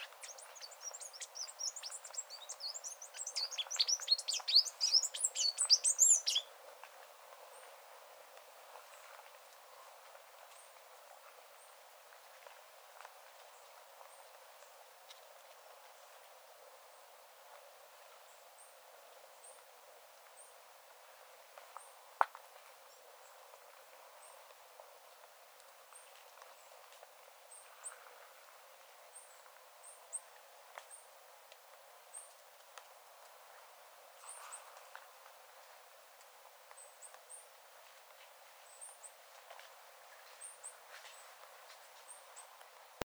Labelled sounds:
Rufous-browed Hemispingus (Poospiza rufosuperciliaris)